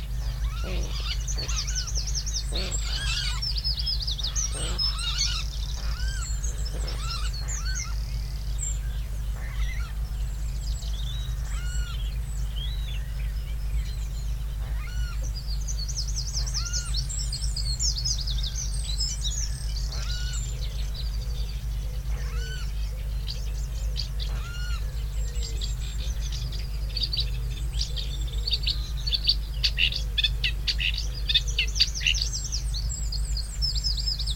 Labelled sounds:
Water Rail (Rallus aquaticus)
- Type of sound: call